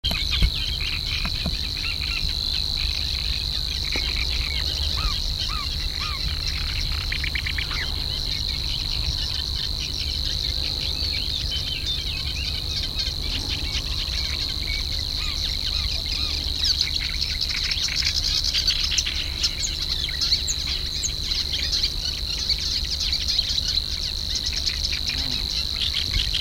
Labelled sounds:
Savi's Warbler (Locustella luscinioides)
- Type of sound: song
- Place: Somogysárd, Kaposvári, Somogy County, Hungary
- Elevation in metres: 50
- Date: 2017-05-29 06:00
- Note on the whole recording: Can it be Savi's Warbler?